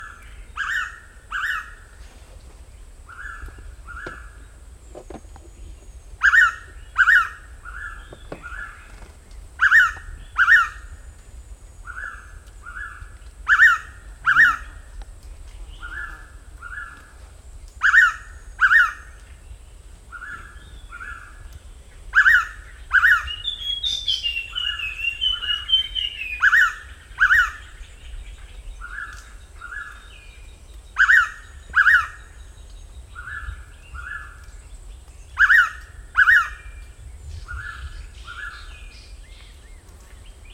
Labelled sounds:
Blue-winged Pitta (Pitta moluccensis)
- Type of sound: song
- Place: Huai Mae Phriang (near Huai Mae Priang), Kaeng Krachan District, Phetchaburi, Thailand
- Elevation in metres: 240
- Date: 2023-06-29 11:13